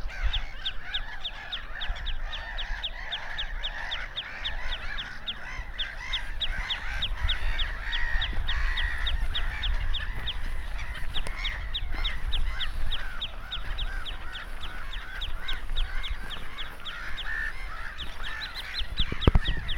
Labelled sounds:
Wood Sandpiper (Tringa glareola)
- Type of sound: alarm call